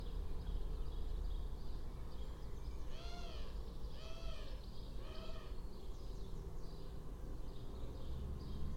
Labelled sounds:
Eurasian Collared Dove (Streptopelia decaocto)
- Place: Great Britain, North Yorkshire, England, United Kingdom
- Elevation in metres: 30
- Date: 2021-05-12 07:30